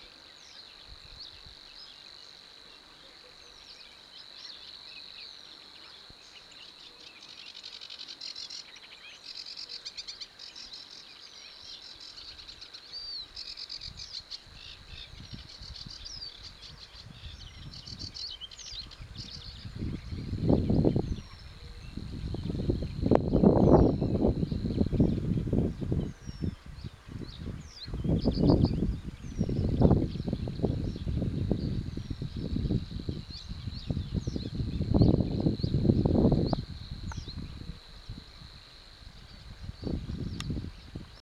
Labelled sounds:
Common Reed Bunting (Emberiza schoeniclus)
- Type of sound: song